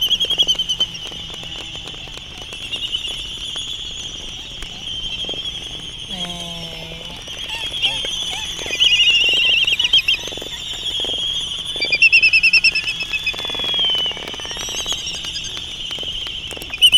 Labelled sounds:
Laysan Albatross (Phoebastria immutabilis)